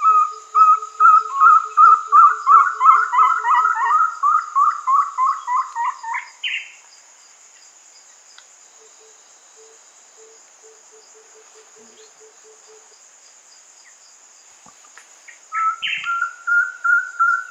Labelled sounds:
Red-billed Dwarf Hornbill (Lophoceros camurus)
- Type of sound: song